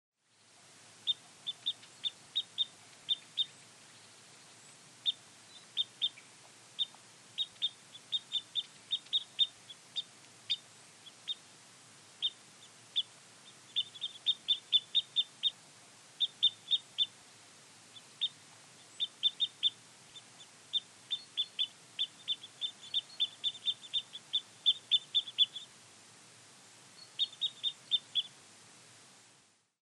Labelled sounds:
Parrot Crossbill (Loxia pytyopsittacus)
- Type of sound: flight call
- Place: Slätmossen, Östervåla area, Uppland, Sweden
- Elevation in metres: 80
- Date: 2013-03-31 09:55
- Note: Some decent close range flight calls excerpted from XC128135